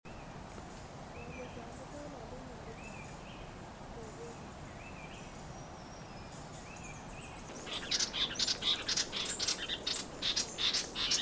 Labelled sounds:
Sepia-brown Wren (Cinnycerthia olivascens)
- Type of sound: call, song
- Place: Planada de las Diglossas, Colombia
- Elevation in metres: 2000
- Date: 2021-12-02 10:30